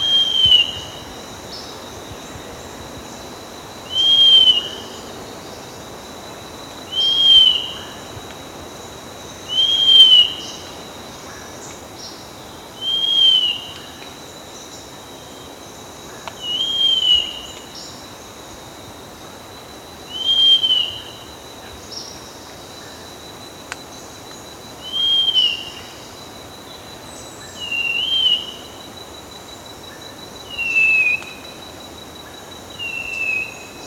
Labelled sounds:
Tawny-crowned Greenlet (Tunchiornis ochraceiceps)
- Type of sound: song